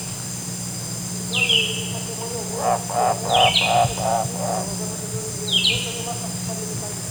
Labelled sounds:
Mangrove Cuckoo (Coccyzus minor)
- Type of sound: call
- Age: adult
- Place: Bragança, Para, Brazil
- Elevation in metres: 10
- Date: 2023-07-01 06:30